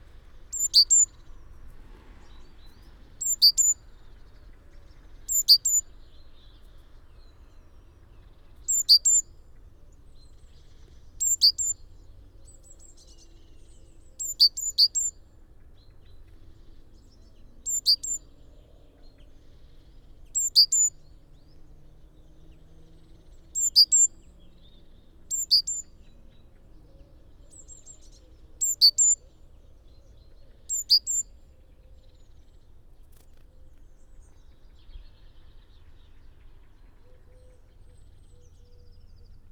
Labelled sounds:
Great Tit (Parus major)